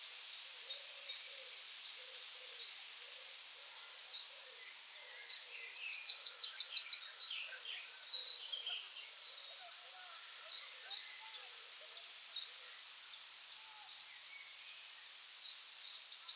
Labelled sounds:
Yellowhammer (Emberiza citrinella)
- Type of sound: song